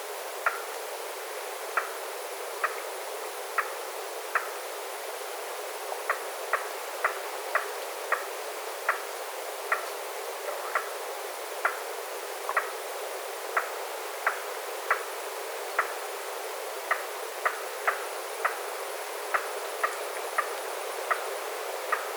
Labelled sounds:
Eastern Nicator (Nicator gularis)
- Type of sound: alarm call, call
- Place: Arabuko-Sokoke Forest, Kenya
- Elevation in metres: 60
- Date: 2022-04-21 16:30